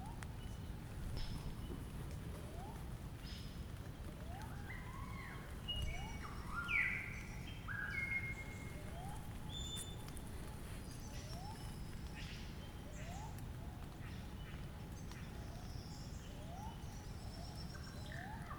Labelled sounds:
Albert's Lyrebird (Menura alberti)